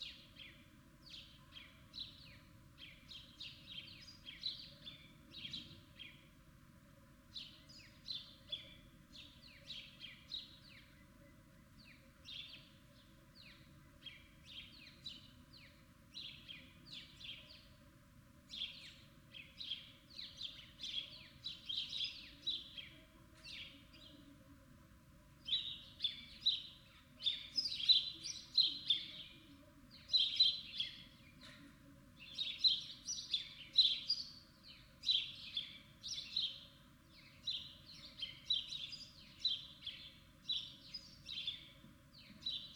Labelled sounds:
House Sparrow (Passer domesticus)